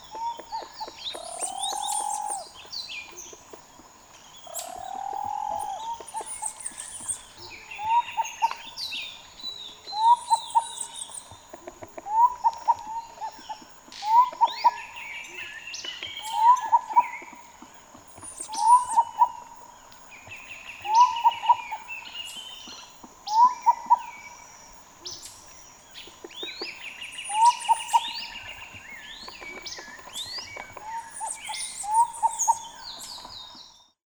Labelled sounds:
Dusky Pigeon (Patagioenas goodsoni)